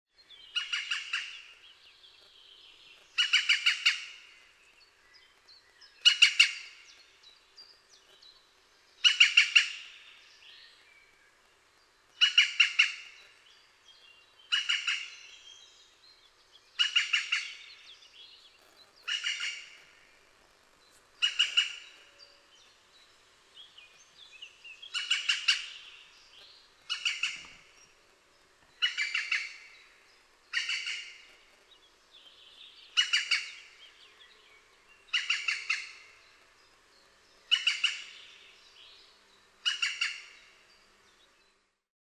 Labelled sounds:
European Green Woodpecker (Picus viridis)
- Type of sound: call
- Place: Alphen, Alphen-Chaam, Noord-Brabant, Netherlands
- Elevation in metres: 20
- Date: 2020-06-20 11:30